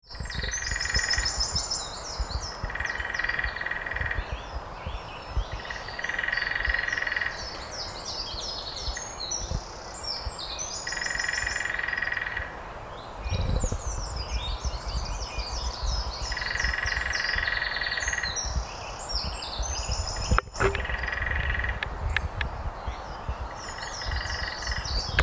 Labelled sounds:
Lesser Spotted Woodpecker (Dryobates minor)
- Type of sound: drumming
- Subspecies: comminutus
- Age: adult
- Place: Great Britain (near Burley), Hampshire, England, United Kingdom
- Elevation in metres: 80
- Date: 2021-04-07 08:30